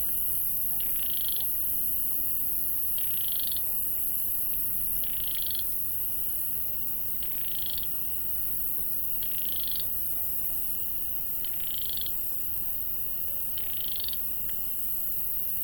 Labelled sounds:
Baillon's Crake (Zapornia pusilla)
- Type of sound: song
- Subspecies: intermedia
- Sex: male
- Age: adult
- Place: Békés, Békési, Békés County, Hungary
- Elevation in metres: 80
- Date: 2022-07-22 23:00
- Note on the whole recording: No modification. Flooded paddyfield at night